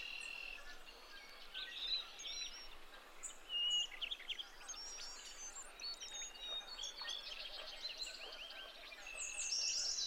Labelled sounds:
Harris's Sparrow (Zonotrichia querula)